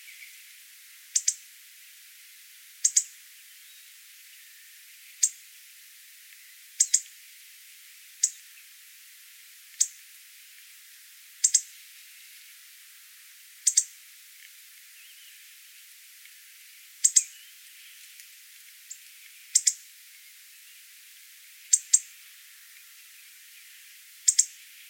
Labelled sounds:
Hawfinch (Coccothraustes coccothraustes)
- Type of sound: call